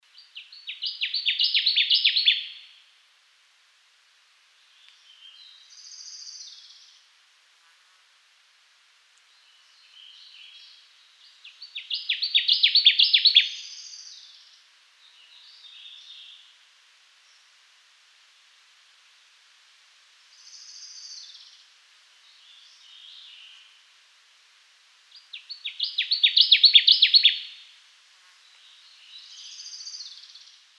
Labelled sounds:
Connecticut Warbler (Oporornis agilis)
- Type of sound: song
- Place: Jackfish Lake Road, near Chetwynd, British Columbia, Canada
- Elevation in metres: 700
- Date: 2014-06-19 11:39